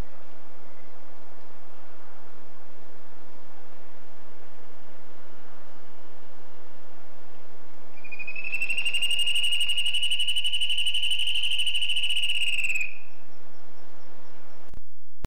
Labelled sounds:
Spot-backed Antshrike (Hypoedaleus guttatus)
- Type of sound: song